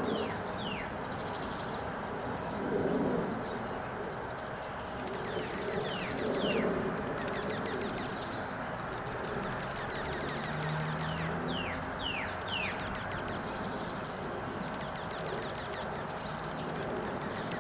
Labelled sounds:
Northern Cardinal (Cardinalis cardinalis)
- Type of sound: call